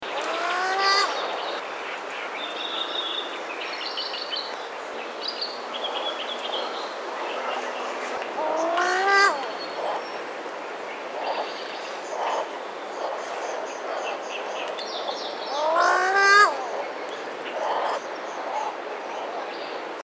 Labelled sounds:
Freckled Duck (Stictonetta naevosa)
- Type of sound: call
- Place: Lake Wendouree, Ballarat City, Victoria, Australia
- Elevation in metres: 440
- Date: 2015-10-16 15:05